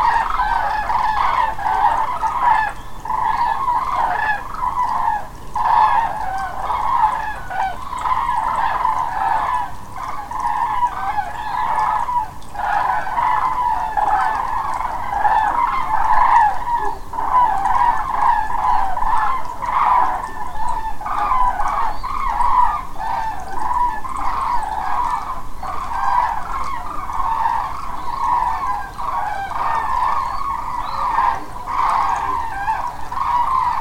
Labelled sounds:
Common Crane (Grus grus)